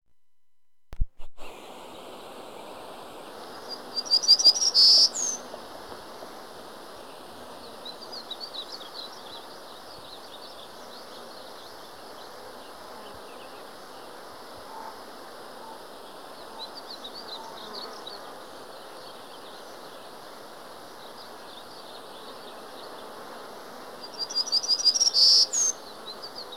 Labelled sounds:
Golden-cheeked Warbler (Setophaga chrysoparia)
- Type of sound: song
- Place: Kerr Wildlife Management Area, Kerr County, Texas, United States
- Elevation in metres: 650
- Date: 2002-04-29 11:00